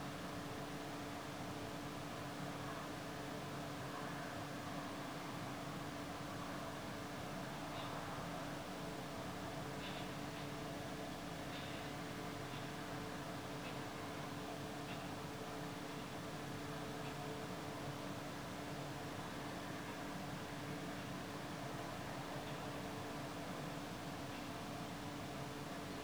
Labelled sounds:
Western Cattle Egret (Bubulcus ibis)
- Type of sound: call, flight call, nocturnal flight call
- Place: Rochefort, Charente-Maritime, Nouvelle-Aquitaine, France
- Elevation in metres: 10
- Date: 2024-03-12 02:58